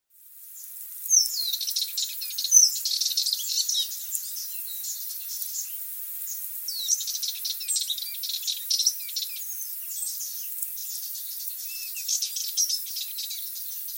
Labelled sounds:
Sardinian Warbler (Curruca melanocephala)
- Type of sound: duet, song
- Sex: male
- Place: Pinhal da Gelfa (near Vila Praia de Âncora), Caminha, Viana do Castelo, Portugal
- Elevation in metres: 10
- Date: 2022-05-21 12:35